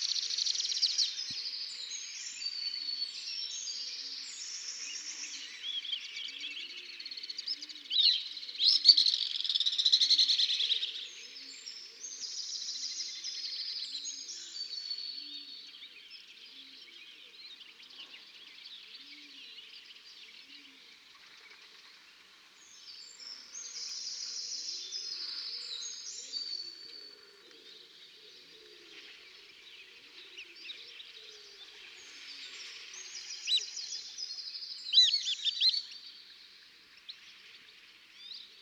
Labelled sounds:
Alpine Swift (Tachymarptis melba)